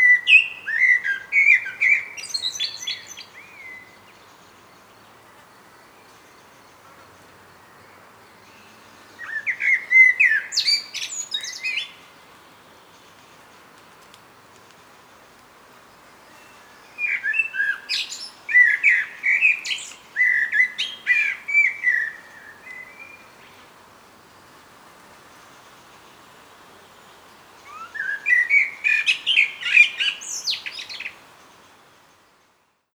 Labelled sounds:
Common Blackbird (Turdus merula)
- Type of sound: song